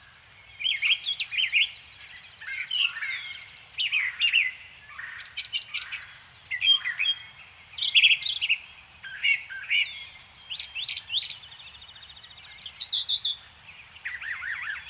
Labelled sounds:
Brown Thrasher (Toxostoma rufum)
- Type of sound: song